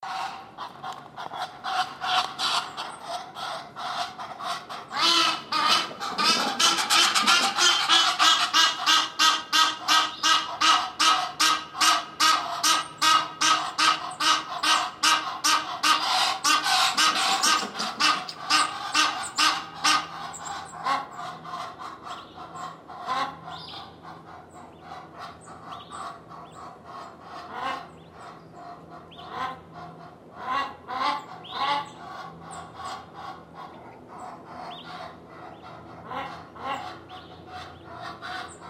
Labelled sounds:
Egyptian Goose (Alopochen aegyptiaca)
- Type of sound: call
- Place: Port Elizabeth, Port Elizabeth, Eastern Cape, South Africa
- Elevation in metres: 40
- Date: 2017-06-21 08:30
- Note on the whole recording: Two Egyptian Geese calling from a cliff face in the early morning in mid winter